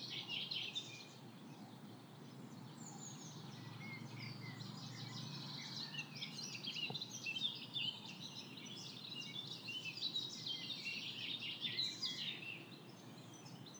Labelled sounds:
Eurasian Blackcap (Sylvia atricapilla)